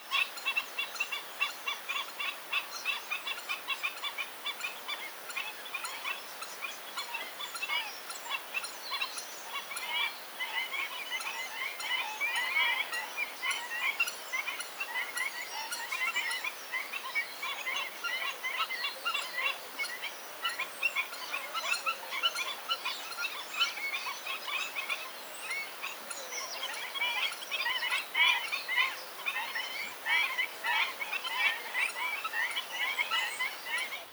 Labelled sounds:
Black-winged Stilt (Himantopus himantopus)
- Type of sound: call
- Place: Technopôle, Dakar, Senegal
- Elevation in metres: 0
- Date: 2017-07-02 11:30
- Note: Group of 30-40 birds including several juveniles